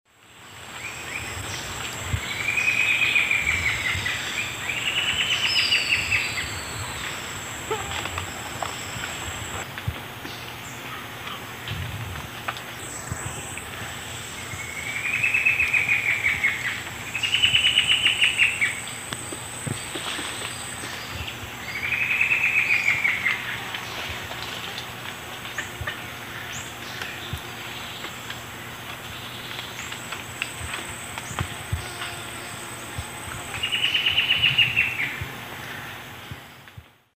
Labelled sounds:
Ancient Antwren (Herpsilochmus gentryi)
- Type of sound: duet
- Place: Loreto: right (w) bank Río Morona, ca. 54 km NNW of mouth of river, Peru
- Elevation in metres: 140
- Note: Moore et al. 2013: Bird Sounds of Ecuador DVD Female higher-pitched. Edited